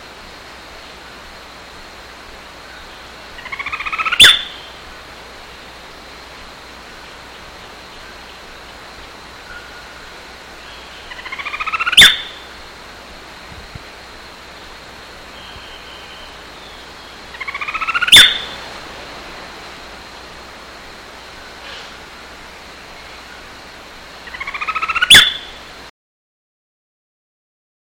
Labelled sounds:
Greyish Mourner (Rhytipterna simplex)
- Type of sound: song